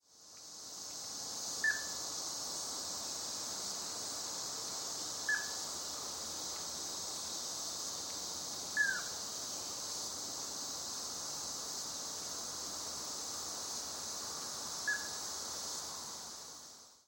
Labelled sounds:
Lance-tailed Manakin (Chiroxiphia lanceolata)
- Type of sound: call
- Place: Parque Metropolitano, Panama City, Panama
- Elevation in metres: 100
- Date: 2018-07-16 10:30
- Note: Male calling back to playback; seen moving through lower canopy